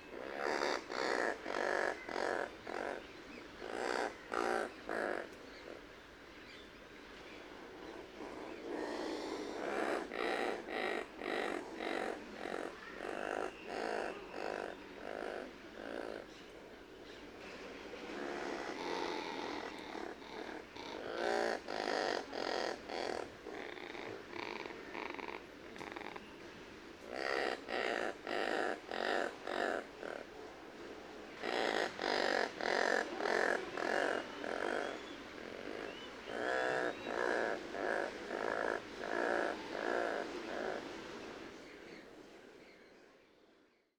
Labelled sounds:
Razorbill (Alca torda)
- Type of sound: call